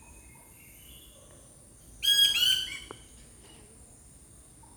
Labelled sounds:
Crimson-winged Woodpecker (Picus puniceus)
- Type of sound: song
- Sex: male
- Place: ป่าพรุสิรินธร (ป่าพรุโต๊ะแดง) (near Tambon Puyo), Amphoe Su-ngai Kolok, Chang Wat Narathiwat, Thailand
- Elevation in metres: 10
- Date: 2022-06-28 08:00